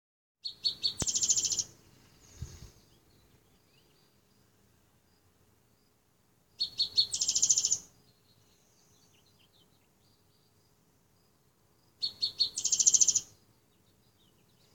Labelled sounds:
Spotted Towhee (Pipilo maculatus)
- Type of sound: song
- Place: Santa Fe, Santa Fe County, New Mexico, United States
- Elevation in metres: 2000
- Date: 2019-06-13 11:00